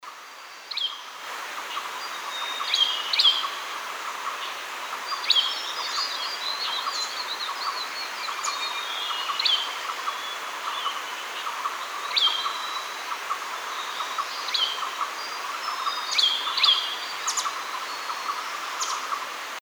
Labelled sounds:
Hill Prinia (Prinia superciliaris)
- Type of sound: call
- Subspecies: klossi
- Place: Ta Nung Valley Da Lat, Lam Dong, Vietnam
- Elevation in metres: 1250
- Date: 2013-03-07 08:11